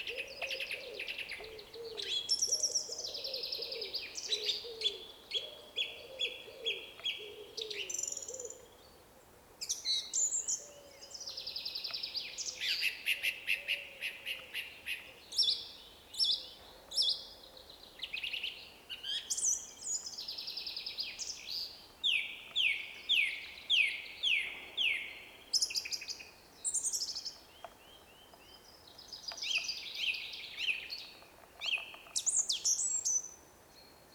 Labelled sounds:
Song Thrush (Turdus philomelos)
- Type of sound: song